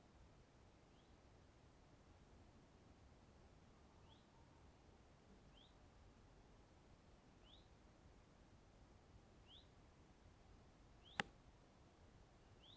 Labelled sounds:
Common Chiffchaff (Phylloscopus collybita)
- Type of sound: call, song, tret-calls
- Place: Bobingen / Schwettinger -in Bayern, Germany
- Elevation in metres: 516
- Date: 2022-07-17 16:00